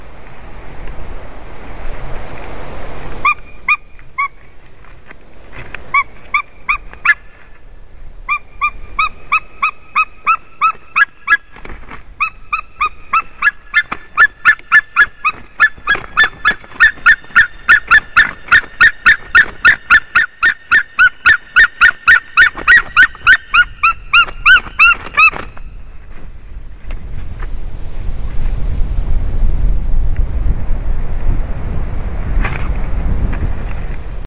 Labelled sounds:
White-tailed Eagle (Haliaeetus albicilla)
- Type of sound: song
- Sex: male
- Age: adult
- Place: Vecpils pagasts, Durbe Municipality, Latvia
- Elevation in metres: 70
- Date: 2021-03-05 15:50
- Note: The male sings his mating call. Recording is made with a video camera placed at the nest of a white-tailed sea eagle at the altitude of about 25 m above ground. Recording is not modified in any way. The microphone is placed under the nest and the mating took place on the nest. Habitat is a mixed forest with broadleaved and coniferous trees with some wetland